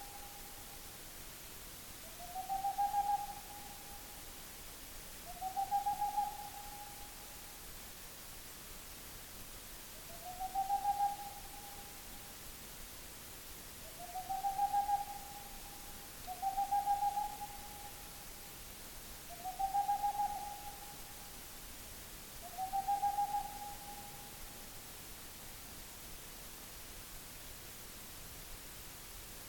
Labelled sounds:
Boreal Owl (Aegolius funereus)
- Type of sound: song